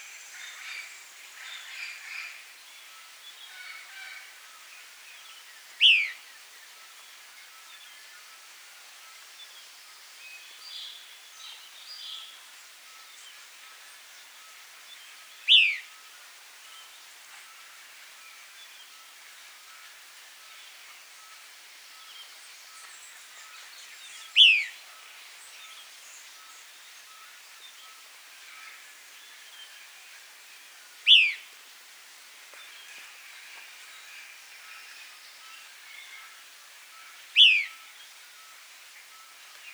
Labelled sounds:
White-crested Elaenia (Elaenia albiceps)
- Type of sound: call